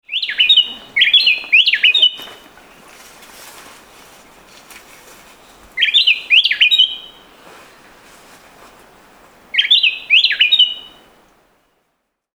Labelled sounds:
Grey-breasted Wood Wren (Henicorhina leucophrys)
- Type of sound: song
- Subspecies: composita
- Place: Cusuco National Park, Honduras
- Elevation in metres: 1594
- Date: 2012-07-06 07:00
- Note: Distance from mic- c 10m, low in understory